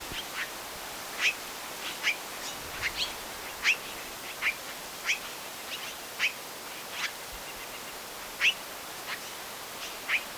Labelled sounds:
Mexican Jay (Aphelocoma wollweberi)
- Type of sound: call
- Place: Sunny Flat CG, Cave Creek Canyon, Cochise Co., Arizona, United States
- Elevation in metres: 1600
- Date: 2018-02-27 08:53